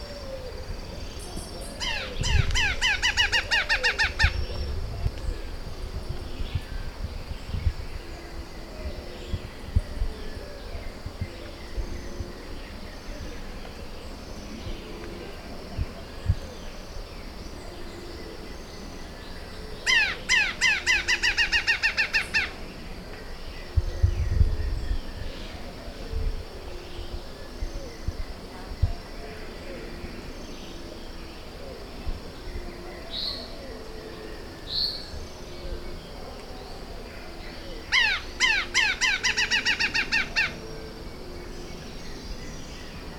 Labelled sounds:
Grey-hooded Flycatcher (Mionectes rufiventris)
- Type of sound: song
- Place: Parque Natural Augusto Rushi, São José dos Campos, SP, Brazil
- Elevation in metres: 750
- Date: 2016-12-27 07:30